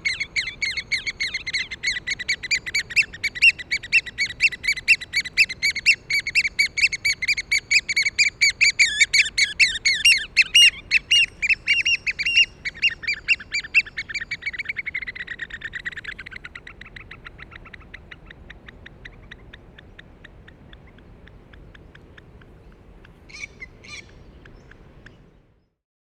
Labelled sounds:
Pied Oystercatcher (Haematopus longirostris)
- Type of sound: call